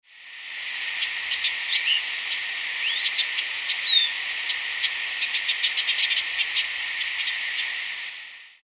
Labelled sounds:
Hooded Siskin (Spinus magellanicus)
- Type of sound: flight call
- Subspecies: capitalis
- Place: Azuay: upper Yunguilla Valley, Ecuador
- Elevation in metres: 1550
- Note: Moore et al. 2013: Bird Sounds of Ecuador DVD Flock. Looped once